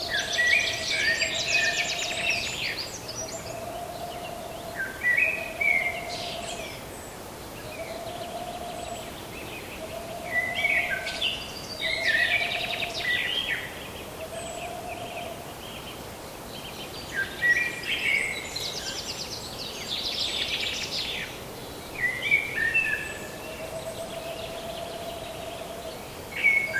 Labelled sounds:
Boreal Owl (Aegolius funereus)
- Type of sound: song